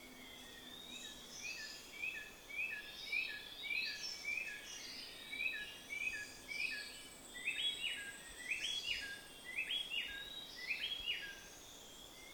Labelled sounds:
Stripe-breasted Wren (Cantorchilus thoracicus)
- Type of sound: song
- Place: TCU Research Station, Costa Rica
- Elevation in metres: 800
- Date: 2011-03-19 05:45